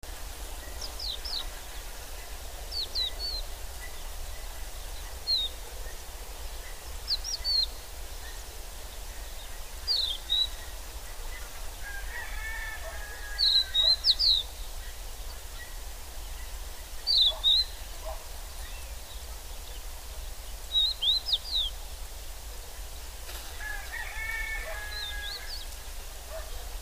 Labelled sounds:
Crested Lark (Galerida cristata)
- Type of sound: flight call
- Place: espartinas, sevilla, andalucía, Spain
- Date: 2017-01-13